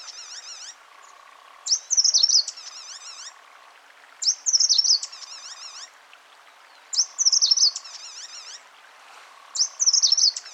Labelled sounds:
Grey-sided Bush Warbler (Cettia brunnifrons)
- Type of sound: song